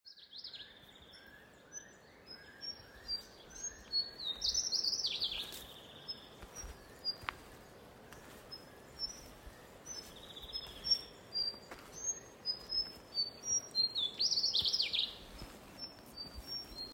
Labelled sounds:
Slaty-bellied Tesia (Tesia olivea)
- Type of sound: song
- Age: adult
- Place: Baihualing, Gaoligongshan, Yunnan, China
- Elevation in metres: 2600
- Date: 2021-02-21 08:42